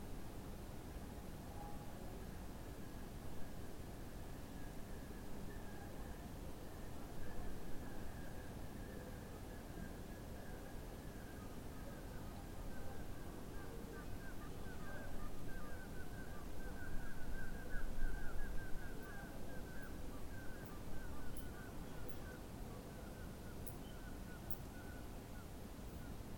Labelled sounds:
Common Scoter (Melanitta nigra)
- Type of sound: flight call, nocturnal flight call
- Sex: female, male
- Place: Filey, North Yorkshire, England, United Kingdom
- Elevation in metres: 40
- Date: 2020-04-11 22:45
- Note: One of many Common Scoter flocks to have skirted the rooftops here in the middle of Filey in the first half of April. Note that I record by trapping an Olympus LS-11 into a gap in a first-floor window, which then points up and out into the alley in an urban area with no 'habitat' (or even gardens) - but I am only a couple of hundred metres from the bay, so no doubt the scoters can sense how close to the North Sea they are when they pass over the house!